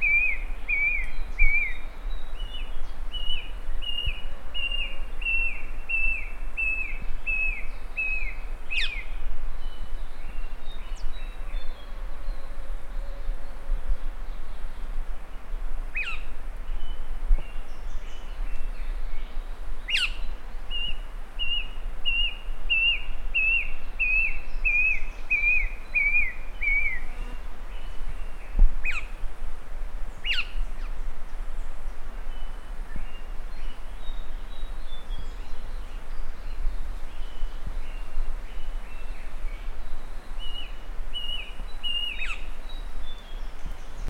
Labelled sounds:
Brush Cuckoo (Cacomantis variolosus)
- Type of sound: song